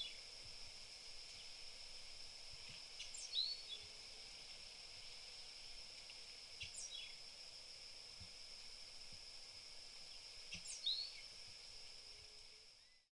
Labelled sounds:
Orange-billed Nightingale-Thrush (Catharus aurantiirostris)
- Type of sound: call